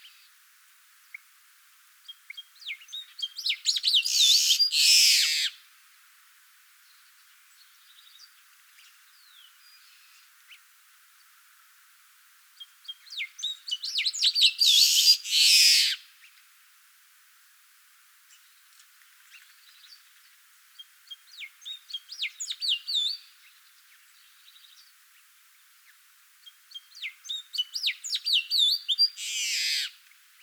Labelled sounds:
Long-tailed Meadowlark (Leistes loyca)